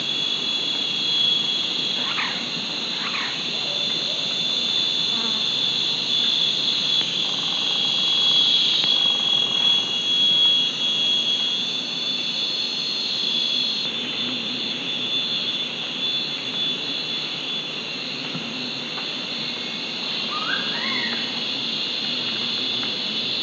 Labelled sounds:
Scaly-breasted Woodpecker (Celeus grammicus)
- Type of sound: call, drumming, song, subsong
- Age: adult
- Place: North of La Gran Cruz, Federico Roman, Pando Department, Bolivia
- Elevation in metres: 160
- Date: 2021-08-24 09:00